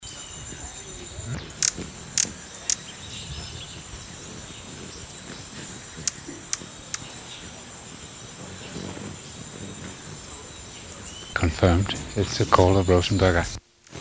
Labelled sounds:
Purple-chested Hummingbird (Polyerata rosenbergi)
- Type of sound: call
- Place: Esmeraldas: Canandé, Ecuador
- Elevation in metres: 350
- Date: 2007-03-24 08:30